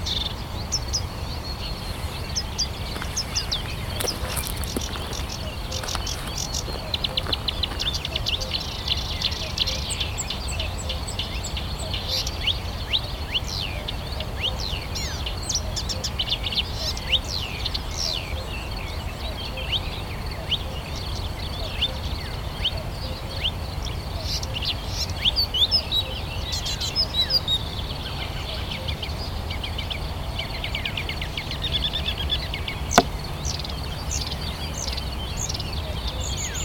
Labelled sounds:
Marsh Warbler (Acrocephalus palustris)
- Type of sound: song